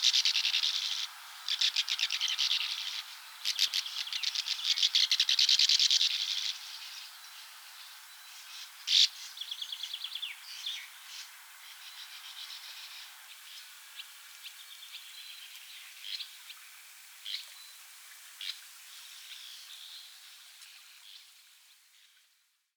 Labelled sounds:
Sand Martin (Riparia riparia)